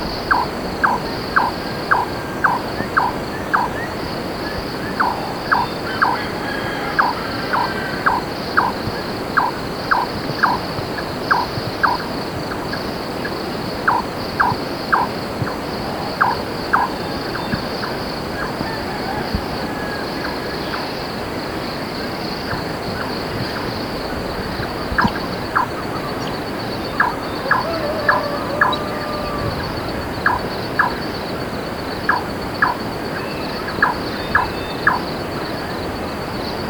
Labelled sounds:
Large-tailed Nightjar (Caprimulgus macrurus)
- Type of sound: song
- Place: Kali Batu Putih, Halmahera, Indonesia
- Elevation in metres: 90
- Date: 1997-07-31